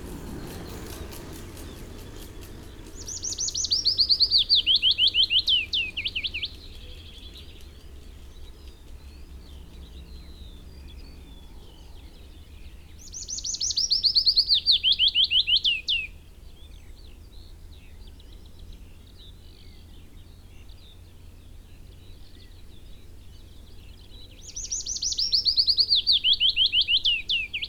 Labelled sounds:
Willow Warbler (Phylloscopus trochilus)
- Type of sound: song